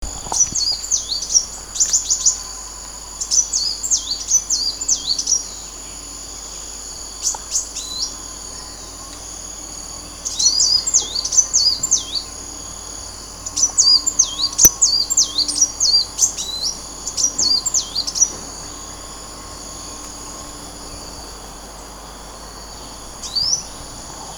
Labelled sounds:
Ruby-cheeked Sunbird (Chalcoparia singalensis)
- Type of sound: song
- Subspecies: singalensis
- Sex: male
- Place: Banding Dam area, logging road, Perak, Malaysia
- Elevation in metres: 320
- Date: 2010-09-04 11:00